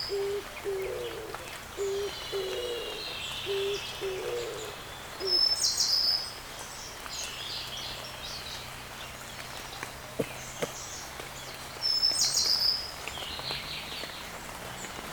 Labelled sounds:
Tristram's Bunting (Emberiza tristrami)
- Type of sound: song